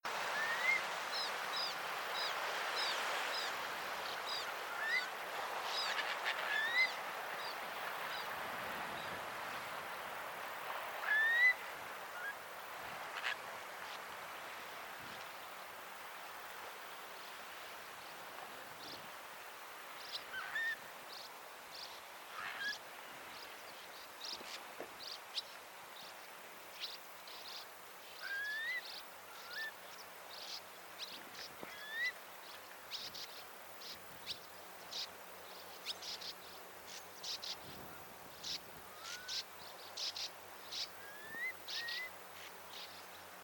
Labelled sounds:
Eurasian Curlew (Numenius arquata)
- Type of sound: call
- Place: Gedser Odde, Gedser Point, most southern point of Scandinavia, Denmark
- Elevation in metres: 10
- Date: 2015-08-30 07:36
- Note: Call from 9 birds on migration- not very typical migration call. Filtering option 'high pass' used in Audacity